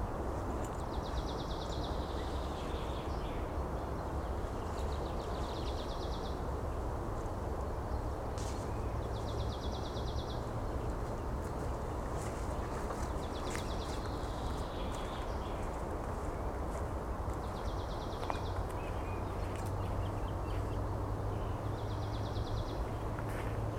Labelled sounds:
Marsh Tit (Poecile palustris)
- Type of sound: song